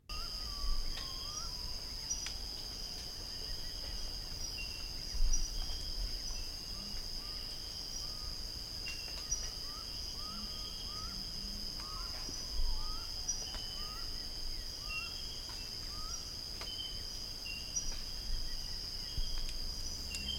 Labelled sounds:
Laughing Falcon (Herpetotheres cachinnans)
- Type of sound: call
- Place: PNN Chiribiquete, Solano, Caquetá, Colombia
- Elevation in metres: 350
- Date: 2000-11-01